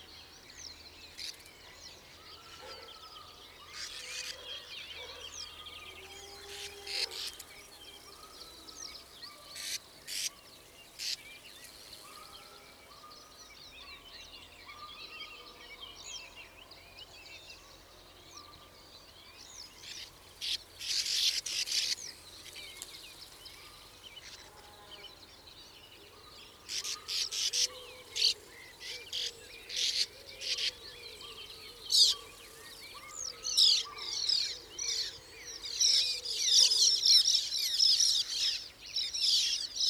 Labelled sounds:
Sand Martin (Riparia riparia)